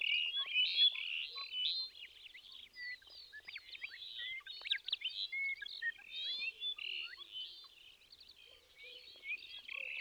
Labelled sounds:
Dupont's Lark (Chersophilus duponti)
- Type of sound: song